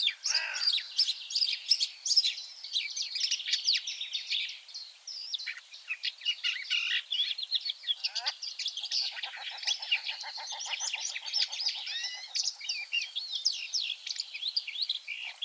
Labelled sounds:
Marsh Warbler (Acrocephalus palustris)